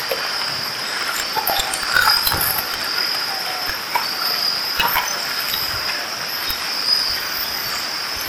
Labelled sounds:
Spot-billed Toucanet (Selenidera maculirostris)
- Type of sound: song
- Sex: male
- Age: adult
- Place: Joinville, Santa Catarina, Brazil
- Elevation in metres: 180
- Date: 2020-02-13 8:20